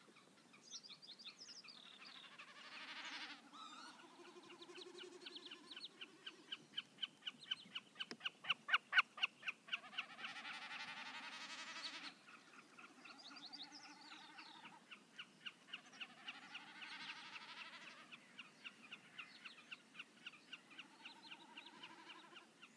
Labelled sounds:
Common Snipe (Gallinago gallinago)
- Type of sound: flight call, song
- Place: Asköviken, Västerås, Sweden
- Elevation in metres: 10
- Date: 2015-06-13 05:43
- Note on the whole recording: Play and flight calls from a number of birds over the meadow close to the water